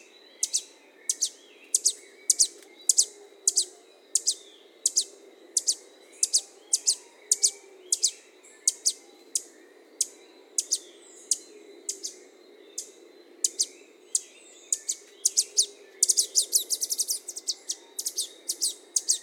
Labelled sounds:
St. Lucia Warbler (Setophaga delicata)
- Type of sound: begging call